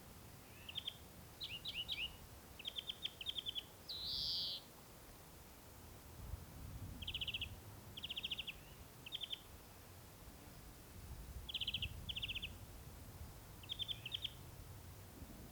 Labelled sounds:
European Greenfinch (Chloris chloris)
- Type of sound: song
- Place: Gmina Krzywiń (near Cichowo), Powiat kościański, Wielkopolskie, Poland
- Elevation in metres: 70
- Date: 2021-08-10 12:07
- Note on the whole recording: Edge of small coniferosu forest with rich undergrowth adjacent to meadows in small river valley. Bird singing from a spruce top. Recorder Zoom H5+Sennheiser MKE600. No edit